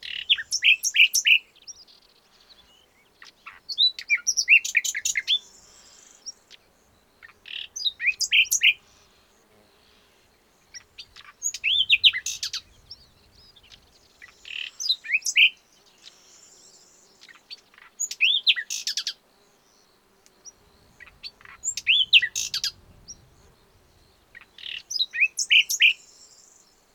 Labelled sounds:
Common Nightingale (Luscinia megarhynchos)
- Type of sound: song